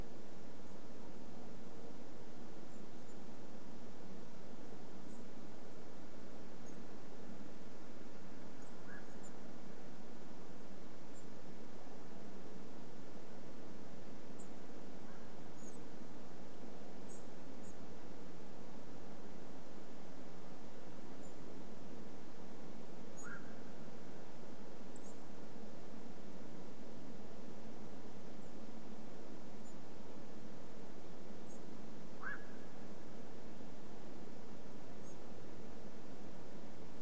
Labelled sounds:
European Robin (Erithacus rubecula)
- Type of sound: nocturnal flight call
- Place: Beaumont-lès-Valence, Drôme, Auvergne-Rhône-Alpes, France
- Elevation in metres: 150
- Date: 2020-03-18 00:07